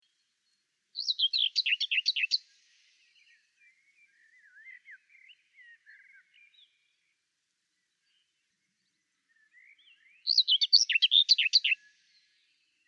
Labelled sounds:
Common Whitethroat (Curruca communis)